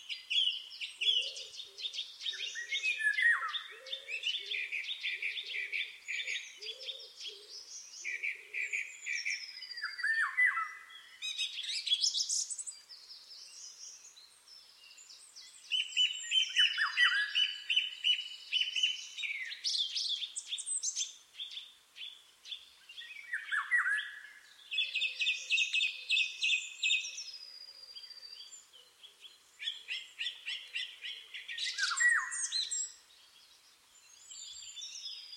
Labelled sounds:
Eurasian Golden Oriole (Oriolus oriolus)
- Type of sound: song